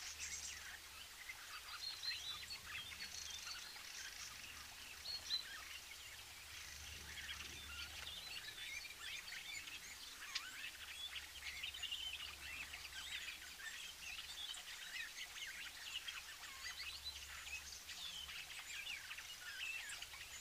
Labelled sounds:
Redwing (Turdus iliacus)